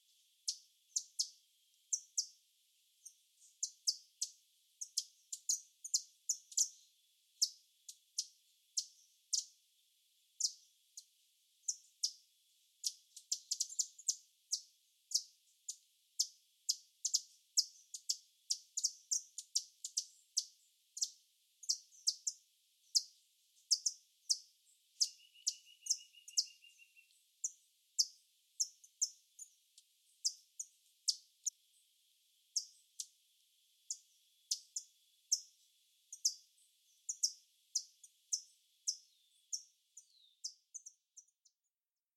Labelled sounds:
Paradise Tanager (Tangara chilensis)
- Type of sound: call